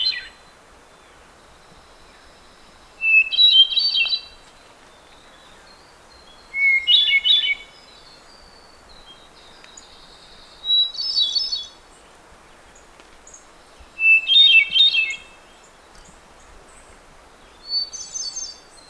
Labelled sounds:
Hermit Thrush (Catharus guttatus)
- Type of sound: song